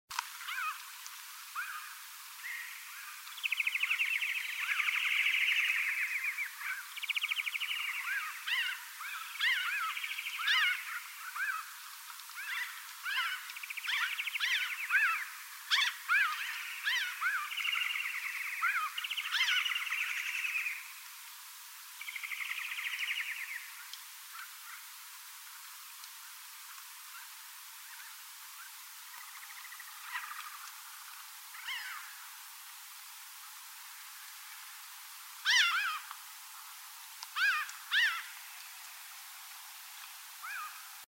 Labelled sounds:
Pinyon Jay (Gymnorhinus cyanocephalus)
- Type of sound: call
- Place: Mono Mills, Inyo National Forest, Mono County, California, United States
- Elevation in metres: 2300
- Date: 2015-01-25 12:30
- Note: Flock of about 300 foraging in Jeffery Pine forest. Cut the sound of an overhead jet, but it was below the frequencies of the jay calls, also amplified the sound a little. This is a nice example of the trill calls being uttered by many birds; it seems like sometimes one or a few start this call, and many in the flock respond (like this). I have not previously heard these trill calls from PIJAs in online sources, but I hear it frequently. There are several versions of trill calls given by birds in fall/winter -- high thin ones, low harsh ones. This recording also has what I interpret to be contact calls -- short, quite nasal calls (reminiscent of Acorn Woodpecker) - also a call not found previously (by me at least) by this species